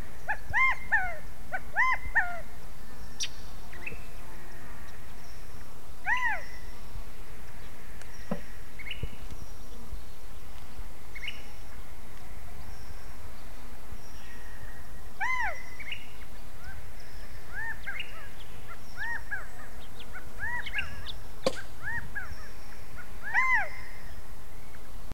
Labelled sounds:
California Quail (Callipepla californica)